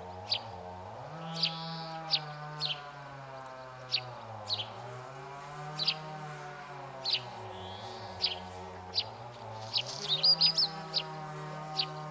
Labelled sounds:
Black Redstart (Phoenicurus ochruros)
- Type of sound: song